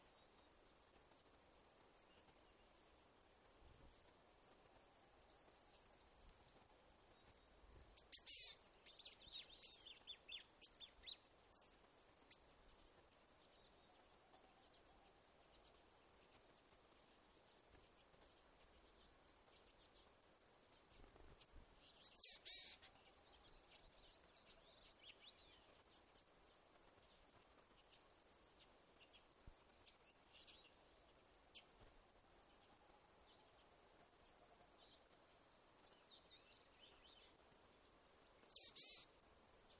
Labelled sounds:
Boreal Chickadee (Poecile hudsonicus)
- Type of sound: call
- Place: Nutuvukti Lake North, Alaska, United States
- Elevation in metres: 206
- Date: 2014-07-07